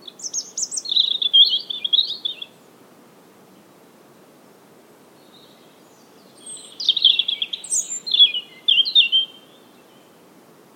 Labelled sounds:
European Robin (Erithacus rubecula)
- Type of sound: song